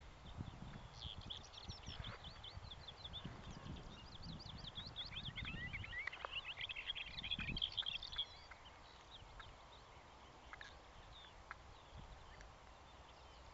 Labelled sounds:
Booted Warbler (Iduna caligata)
- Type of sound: song
- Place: Cheboksarskiy rayon, Chuvashia, Russian Federation
- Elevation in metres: 110
- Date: 2013-05-22 08:30